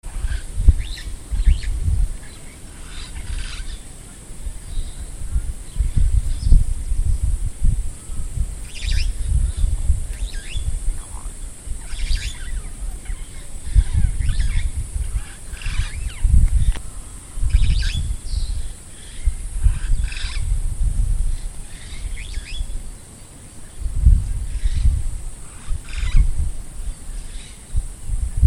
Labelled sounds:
Long-tailed Glossy Starling (Lamprotornis caudatus)
- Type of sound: call
- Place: Zam area, Burkina Faso
- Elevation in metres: 280
- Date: 2011-05-15 08:45